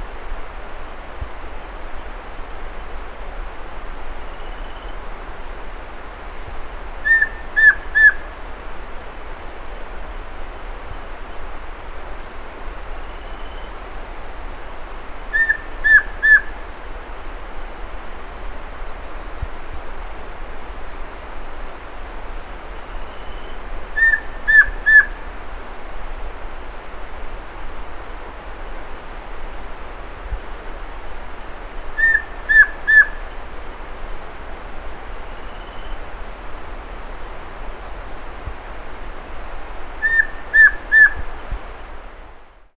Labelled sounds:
Red-and-white Antpitta (Grallaria erythroleuca)
- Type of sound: song